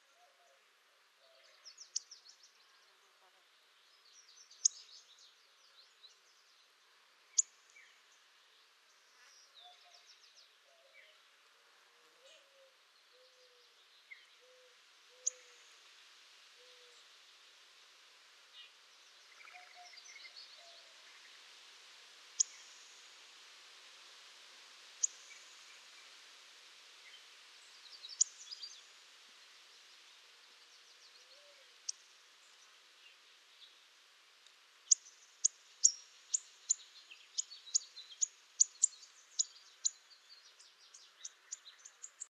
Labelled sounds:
Vermilion Flycatcher (Pyrocephalus obscurus)
- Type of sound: call